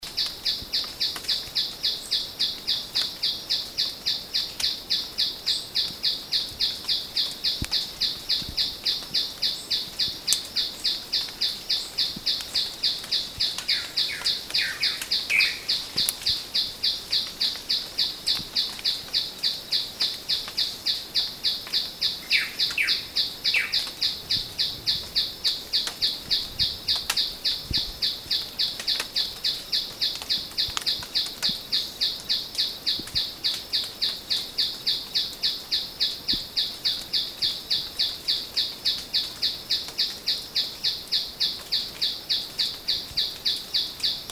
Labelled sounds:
Boa Nova Tapaculo (Scytalopus gonzagai)
- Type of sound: song
- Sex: male
- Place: Serra das Lontras National Park, Arataca, Bahia, Brazil
- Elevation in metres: 750
- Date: 2009-03-01 08:00